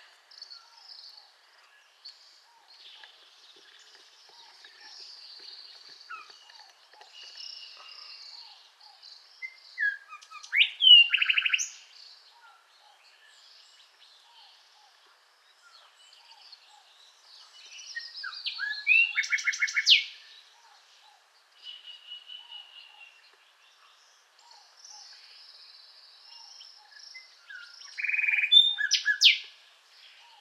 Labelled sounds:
Sinaloa Wren (Thryophilus sinaloa)
- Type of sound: song